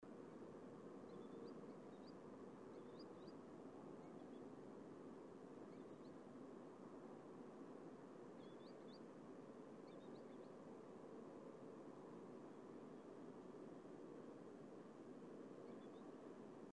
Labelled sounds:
Green Sandpiper (Tringa ochropus)
- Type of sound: nocturnal flight call
- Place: Gent, Oost-Vlaanderen, Vlaanderen, Belgium
- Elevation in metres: 10
- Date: 2020-07-30 01:30